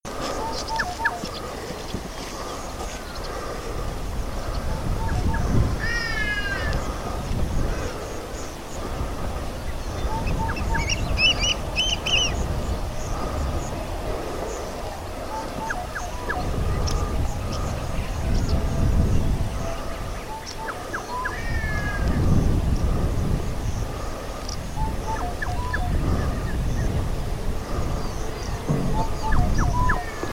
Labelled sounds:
Tropical Boubou (Laniarius major)
- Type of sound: call
- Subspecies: major
- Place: Rubanda, Kabale, Western Region, Uganda
- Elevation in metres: 2400
- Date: 2018-05-25 11:30